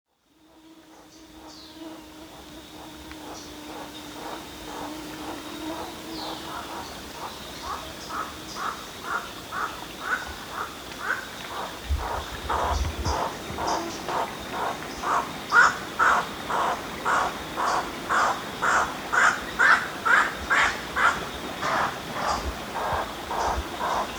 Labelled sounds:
Groove-billed Toucanet (Aulacorhynchus sulcatus)
- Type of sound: call
- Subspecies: erythrognathus
- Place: Cerro Humo, Paria Peninsula, Sucre, Venezuela
- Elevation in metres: 1300